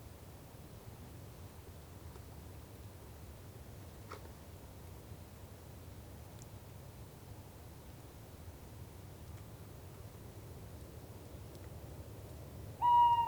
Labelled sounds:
Tawny Owl (Strix aluco)